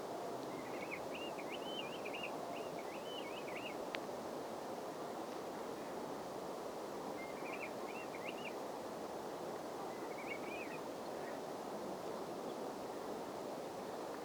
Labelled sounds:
Pacific Golden Plover (Pluvialis fulva)
- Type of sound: nocturnal flight call, song, subsong
- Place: Zavkhan, Uvs, Mongolia
- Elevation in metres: 1100
- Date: 2022-09-06 06:00